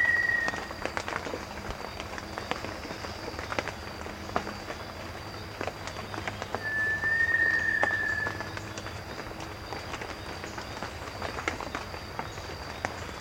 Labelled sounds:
Little Tinamou (Crypturellus soui)
- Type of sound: song